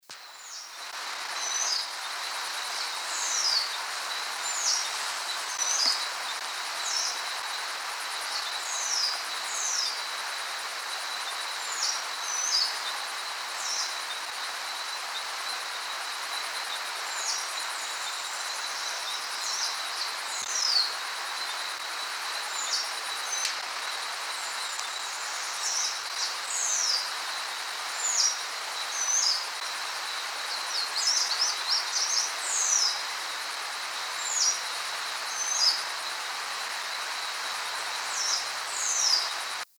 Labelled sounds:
White-naped Brushfinch (Atlapetes albinucha)
- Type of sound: song
- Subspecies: gutturalis
- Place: Alrededores de Roncesvalles_Tolima, Colombia
- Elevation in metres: 2800
- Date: 2000-01-11 11:09